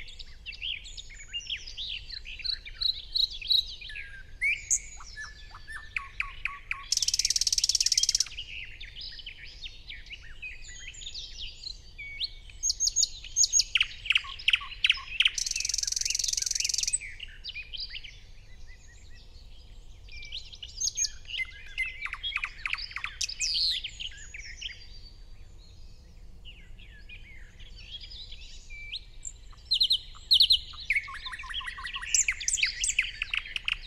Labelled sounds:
Thrush Nightingale (Luscinia luscinia)
- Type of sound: song